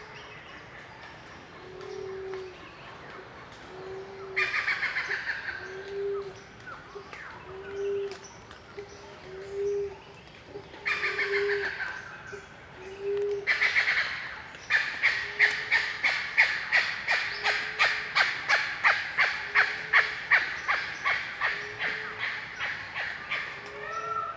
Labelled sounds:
Stork-billed Kingfisher (Pelargopsis capensis)
- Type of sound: call